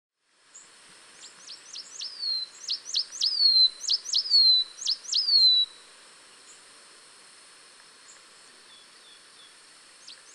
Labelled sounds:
Golden-breasted Bunting (Emberiza flaviventris)
- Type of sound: song
- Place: North of Kawambwa, Luapula province, Zambia
- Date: 2016-09-17 13:00